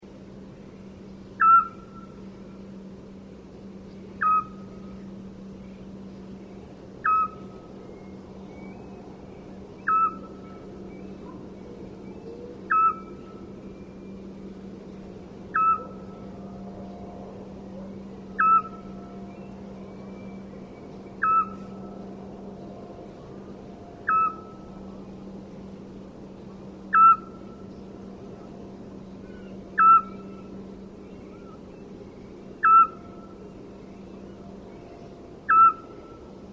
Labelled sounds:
Eurasian Scops Owl (Otus scops)
- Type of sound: song
- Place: Alfés, el Segrià, Catalunya, Spain
- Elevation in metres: 220
- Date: 2021-04-01 06:30